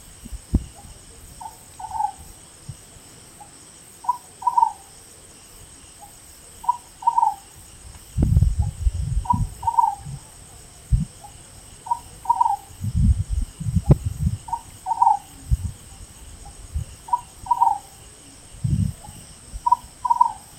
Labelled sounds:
Oriental Scops Owl (Otus sunia)
- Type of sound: call
- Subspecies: sunia
- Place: Sundarbans, South 24 Parganas, West Bengal, India
- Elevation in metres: 0
- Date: 2019-08-09 19:56
- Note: Same bird as XC493754, it has an addition low level note before every ground note